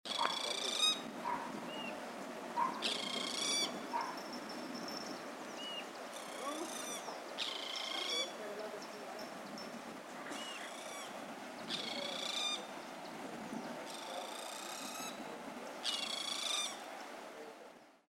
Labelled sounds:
Boat-billed Flycatcher (Megarynchus pitangua)
- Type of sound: song
- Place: Santa Elena, Costa Rica
- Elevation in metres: 1300
- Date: 2012-08-29 07:45
- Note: Recorded in Santa Elena, Monteverde